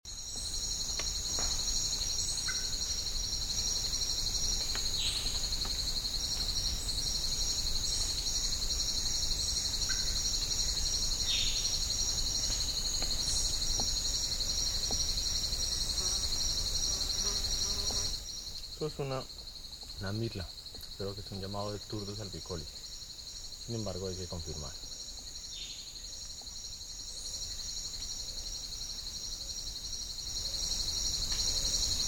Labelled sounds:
White-necked Thrush (Turdus albicollis)
- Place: PNN Chiribiquete, cunaré- Amú, Colombia
- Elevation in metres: 350
- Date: 2001-01-02